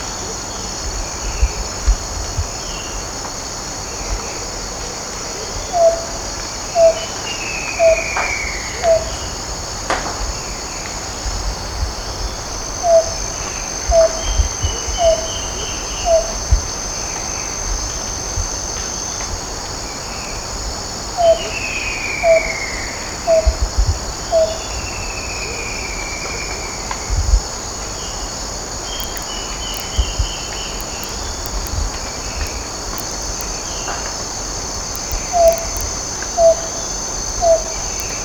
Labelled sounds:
Amazonian Antpitta (Hylopezus berlepschi)
- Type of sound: call